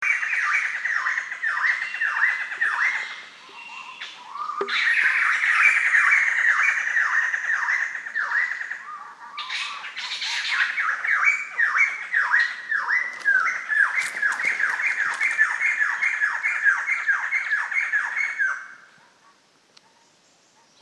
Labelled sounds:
White-necked Laughingthrush (Garrulax strepitans)
- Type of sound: song
- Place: Nangongshan南贡山, China
- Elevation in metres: 1400
- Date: 2021-12-21 11:30